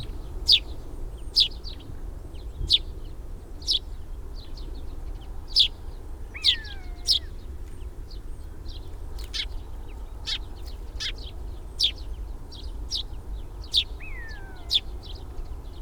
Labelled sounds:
Eurasian Tree Sparrow (Passer montanus)
- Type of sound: call